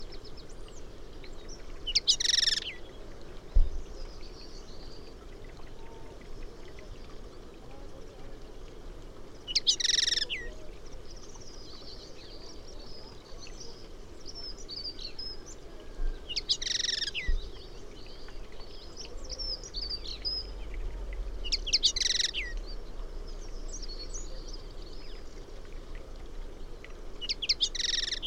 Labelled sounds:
Common Linnet (Linaria cannabina)
- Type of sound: call
- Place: Derrynafinnia, County Cork, Ireland
- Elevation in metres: 10
- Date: 2021-05-02 10:00